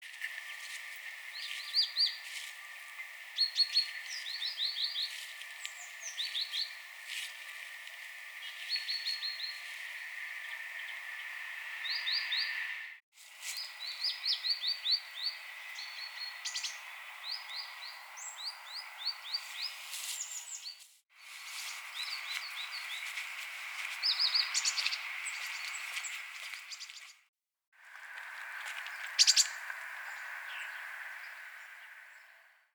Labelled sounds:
Great Tit (Parus major)
- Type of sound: call, imitation
- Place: Mława (near Mlawa), Mława County, Masovian Voivodeship, Poland
- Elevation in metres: 140
- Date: 2013-10-15 11:00
- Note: Different calls. Mimicry of Common Chiffchaff (Phylloscopus collybita) sweeoo call. Habitat: Young mixed forest on the outskirts of the city. Migrant group